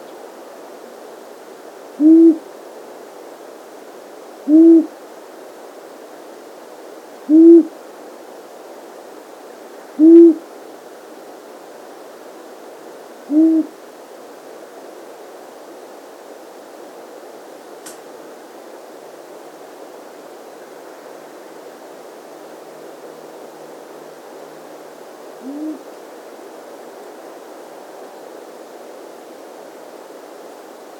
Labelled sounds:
Long-eared Owl (Asio otus)
- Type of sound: song